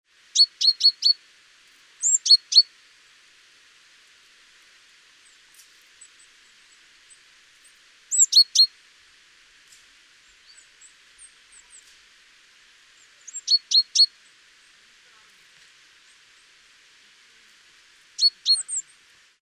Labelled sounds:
Great Tit (Parus major)
- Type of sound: call
- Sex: male
- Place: Gmina Kościelisko (near Kościelisko), tatrzański, małopolskie, Poland
- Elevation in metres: 950
- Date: 2015-11-12 11:30